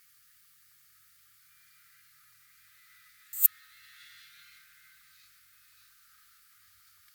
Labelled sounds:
Poecilimon affinis
- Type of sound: calling song
- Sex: male
- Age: adult
- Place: Sofija, Pirin-Geb. bei Javorov (23° 20' E, 41° 50' N), elev. 1900 m, coll. K.-G. & M. Heller, location: loc_HEL01029, Bulgaria
- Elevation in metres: 1900
- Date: 2001-07-26
- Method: studio recording
- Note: original filename: POAF0116.wav